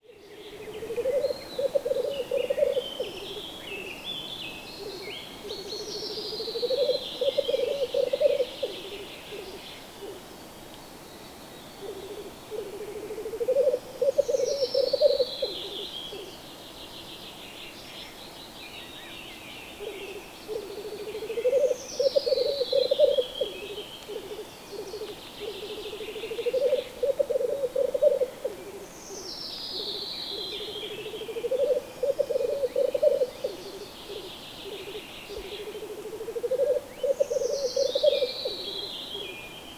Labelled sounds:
Black Grouse (Lyrurus tetrix)
- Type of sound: song
- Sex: male
- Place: Sipoonkorpi, Sipoo, Uusimaa, Finland
- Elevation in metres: 40
- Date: 2021-06-01 05:45